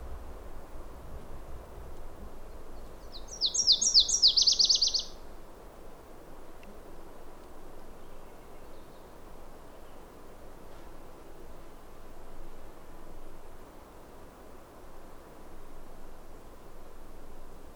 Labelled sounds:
Nashville Warbler (Leiothlypis ruficapilla)
- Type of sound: song